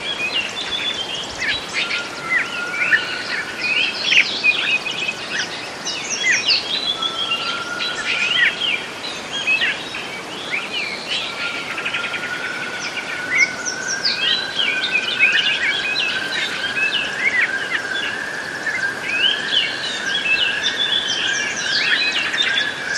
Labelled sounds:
Rufous-throated Partridge (Arborophila rufogularis)
- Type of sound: song
- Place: Bardia NP, Churia Hill, Nepal
- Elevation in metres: 1350
- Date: 2015-05-16 09:30